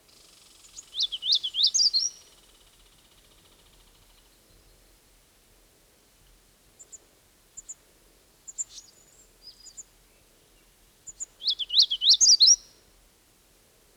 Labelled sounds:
Magnolia Warbler (Setophaga magnolia)
- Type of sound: song